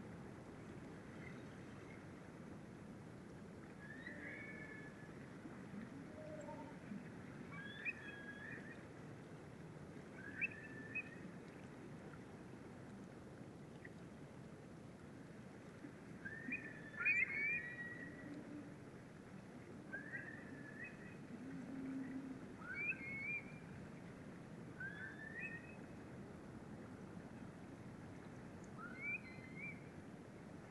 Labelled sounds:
Eurasian Curlew (Numenius arquata)
- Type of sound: nocturnal flight call